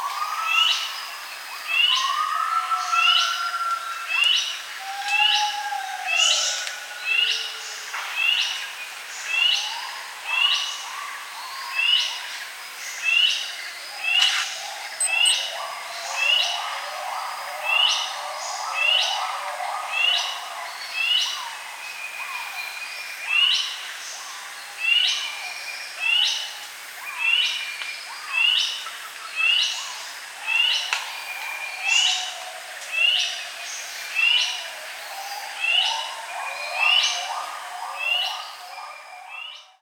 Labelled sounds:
Olive Bulbul (Iole viridescens)
- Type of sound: song